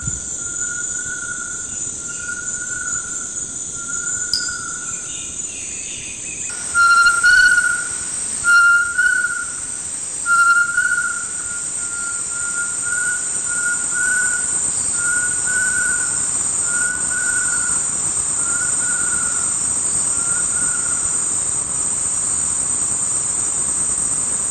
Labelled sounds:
Great Tinamou (Tinamus major)
- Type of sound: song
- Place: La Selva CR, Heredia, Costa Rica
- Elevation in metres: 0
- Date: 1991-12-25 08:00
- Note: ID certainty 100%. (Archiv. tape 21 side A track 49 seq. B)